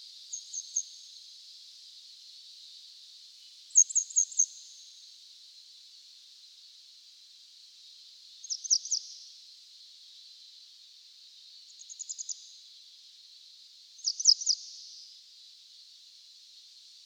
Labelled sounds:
Grey Wagtail (Motacilla cinerea)